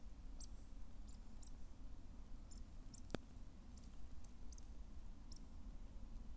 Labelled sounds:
Eurasian Woodcock (Scolopax rusticola)
- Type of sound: call
- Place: Acres Down, New Forest, Hampshire, England, United Kingdom
- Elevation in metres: 60
- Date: 2021-05-30 21:30